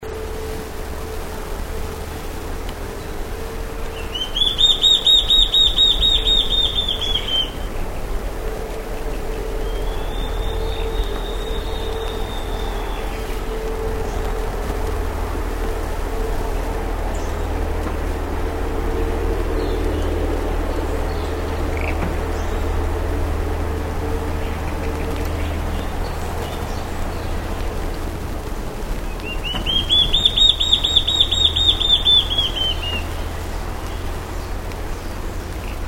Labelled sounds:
Large-tailed Antshrike (Mackenziaena leachii)
- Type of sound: song
- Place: Brazil Itatiaia National Park - Agulhas Negras road, Brazil
- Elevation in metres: 1000
- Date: 1998-12-11 08:21